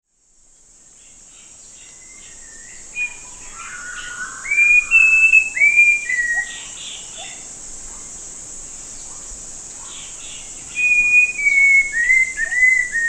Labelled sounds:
Rufous-crowned Babbler (Malacopteron magnum)
- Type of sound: song
- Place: SAFE project, Sabah, Borneo, Malaysia
- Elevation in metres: 400